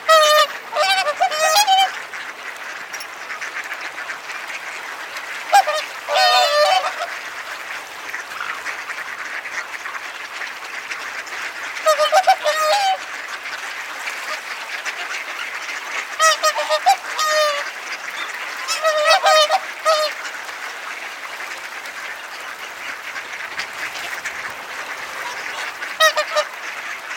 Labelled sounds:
Whooper Swan (Cygnus cygnus)
- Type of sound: call